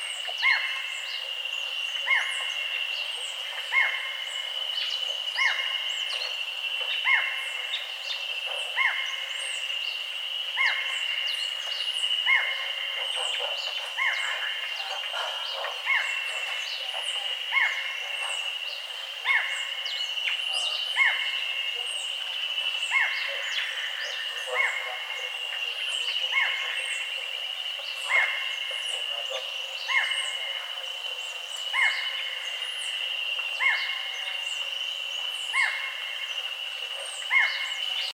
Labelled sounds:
Barred Forest Falcon (Micrastur ruficollis)
- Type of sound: song